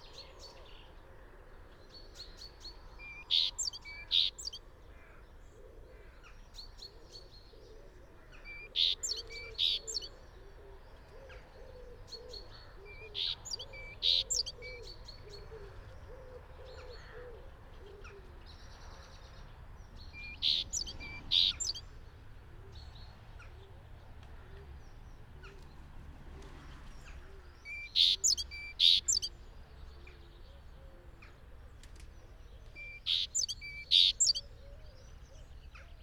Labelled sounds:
Great Tit (Parus major)
- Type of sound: call